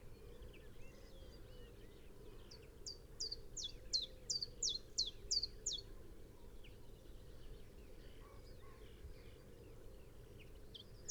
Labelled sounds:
Common Chiffchaff (Phylloscopus collybita)
- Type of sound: song
- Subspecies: collybita
- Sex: male
- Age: adult
- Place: Ryedale District (near West Lutton), North Yorkshire, England, United Kingdom
- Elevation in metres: 90
- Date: 2022-03-26 06:54